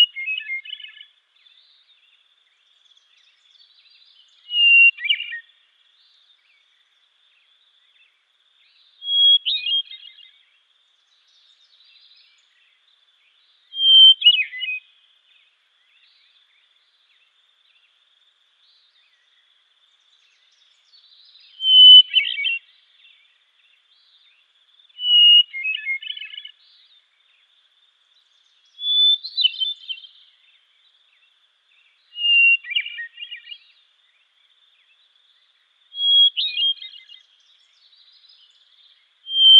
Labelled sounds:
Hermit Thrush (Catharus guttatus)